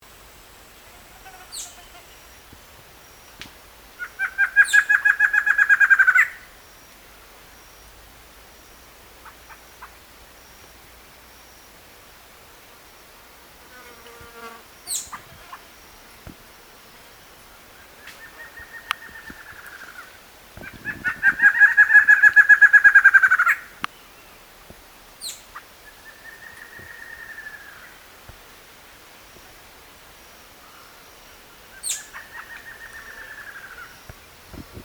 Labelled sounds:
Chestnut-backed Antshrike (Thamnophilus palliatus)
- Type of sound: song
- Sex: female, male
- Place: Reserva Ecológica de Guapi Açu (REGUA), RJ, Brazil
- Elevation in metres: 30
- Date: 2017-09-17 11:00
- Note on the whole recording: About 25ft away on edge of wetland in shrubbery. Mostly male but female (female bird song) also vocalizes with a slightly higher pitched call at around 2:26, 2:54, 3:09, and 3:32. Countersinging with another pair some distance away, so this bout of singing is presumed to be territorial in nature